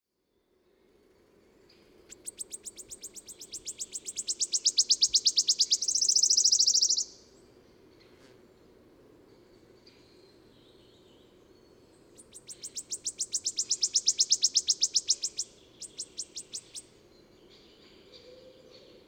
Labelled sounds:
Wood Warbler (Phylloscopus sibilatrix)
- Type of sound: song
- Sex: male
- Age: adult
- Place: Lektorsstigen (near Stockholm), Stockholm Municipality, Stockholms län, Sweden
- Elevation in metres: 20
- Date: 2023-06-25 06:00